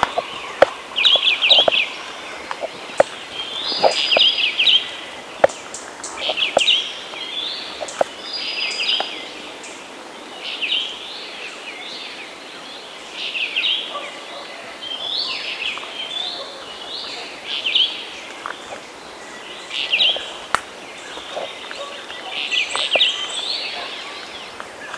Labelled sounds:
Brown Bullfinch (Pyrrhula nipalensis)
- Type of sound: song